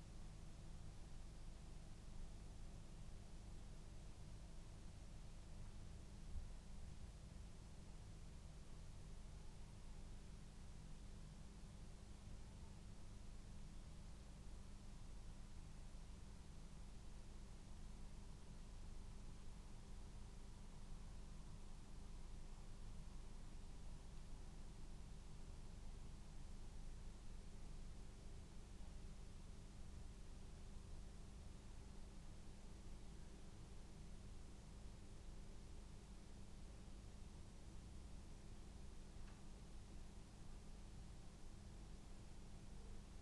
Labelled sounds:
Tawny Owl (Strix aluco)
- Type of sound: call